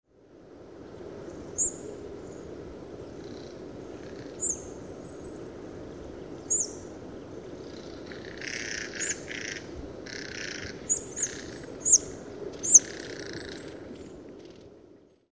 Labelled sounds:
Hawfinch (Coccothraustes coccothraustes)
- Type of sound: call
- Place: Viernheimer Heide, Germany
- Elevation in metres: 97
- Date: 2011-11-20 10:20